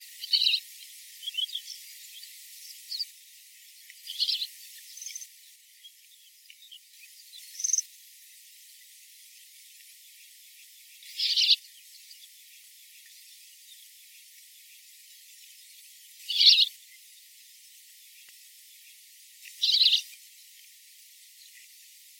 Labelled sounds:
Przevalski's Finch (Urocynchramus pylzowi)
- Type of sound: call
- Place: Qinghai; about 2 hours out of Yushu, China
- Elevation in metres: 4300
- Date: 2005-06-16
- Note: Previously published on AVoCet as AV4344. Certainty: seen. ID determined by: 100%. GPS: very rough estimate, from Threatened Birds of Asia for Yu Shu. Habitat: from bush, near the top of a ridge on a very steep scrub-covered slope. could be song noise reduction